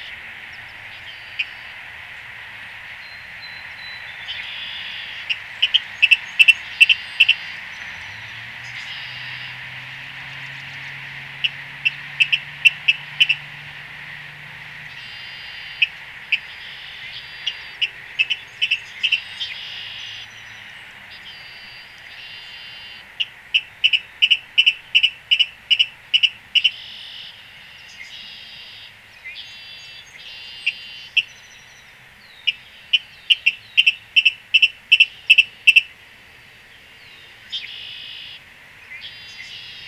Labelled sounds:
Virginia Rail (Rallus limicola)
- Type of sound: song